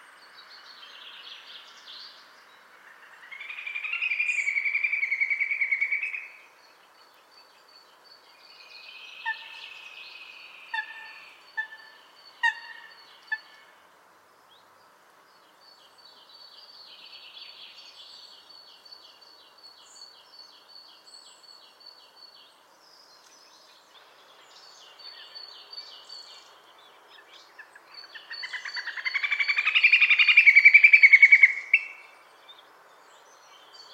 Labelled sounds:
Little Grebe (Tachybaptus ruficollis)
- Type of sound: song